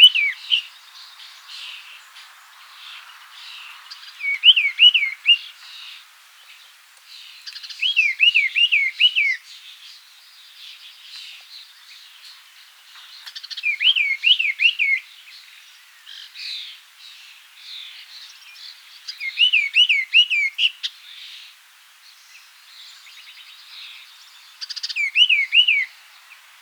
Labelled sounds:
Western Orphean Warbler (Curruca hortensis)
- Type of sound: song